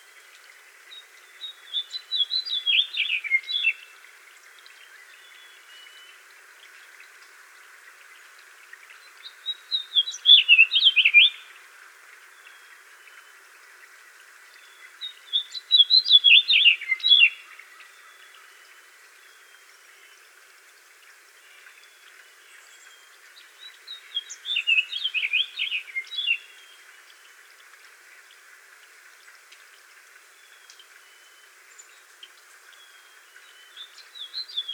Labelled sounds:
House Finch (Haemorhous mexicanus)
- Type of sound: song